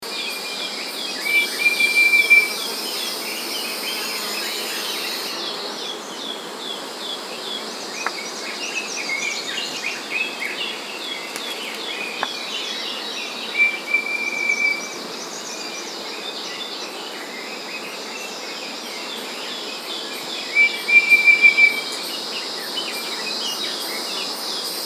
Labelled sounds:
Rufous-capped Babbler (Cyanoderma ruficeps)
- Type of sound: song
- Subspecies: bhamoense
- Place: Laojunshan NP, Yibin, Sichuan, China
- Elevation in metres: 1450
- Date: 2013-05-22 15:40